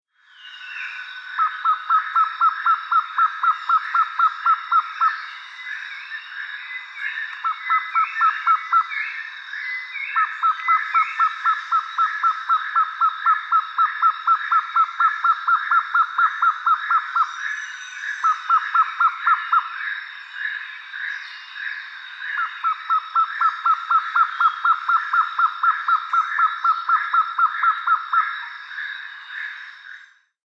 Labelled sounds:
Gartered Trogon (Trogon caligatus)
- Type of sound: song
- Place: Las Heliconias Lodge, Alajuela, Costa Rica
- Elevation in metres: 800
- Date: 2010-03-26 07:00